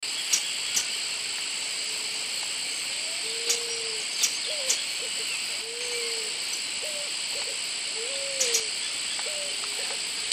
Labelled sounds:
Hooded Tanager (Nemosia pileata)
- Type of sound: call
- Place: Viçosa, Minas Gerais, Brazil
- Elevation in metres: 800
- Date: 2012-03-02 17:00